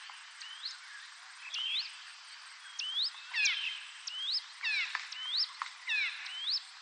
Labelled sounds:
Brown Prinia (Prinia polychroa)
- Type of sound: song
- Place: Tmat Boey, Preah Vihear Province, Cambodia
- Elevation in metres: 70
- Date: 2015-03-04 15:30